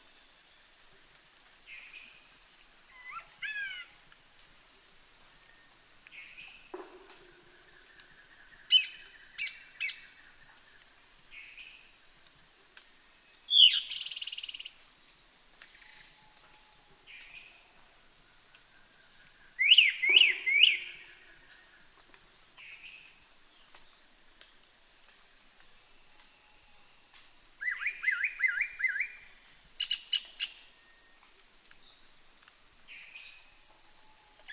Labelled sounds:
Lawrence's Thrush (Turdus lawrencii)
- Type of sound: song